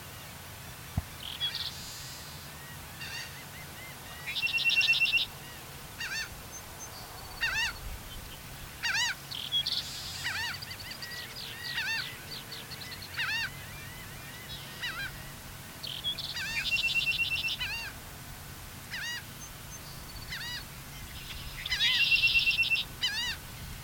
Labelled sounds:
Seaside Sparrow (Ammospiza maritima)
- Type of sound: song
- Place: South Amboy, Middlesex County, New Jersey, United States
- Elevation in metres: 0
- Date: 2020-05-22 08:30